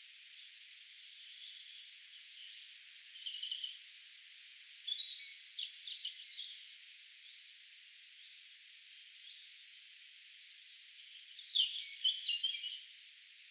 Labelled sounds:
European Robin (Erithacus rubecula)
- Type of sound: song